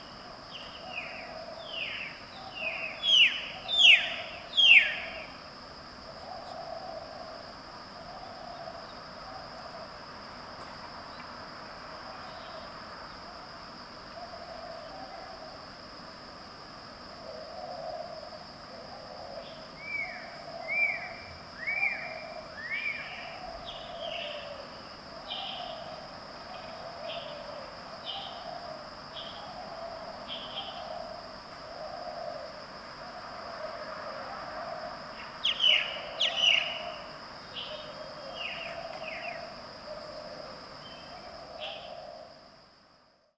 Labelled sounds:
Crested Myna (Acridotheres cristatellus)